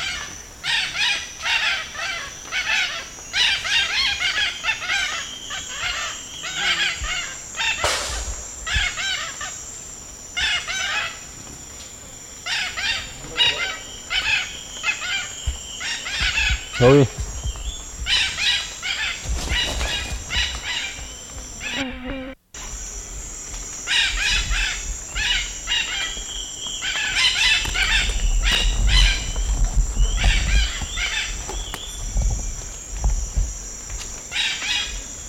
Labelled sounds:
Sapphire-rumped Parrotlet (Touit purpuratus)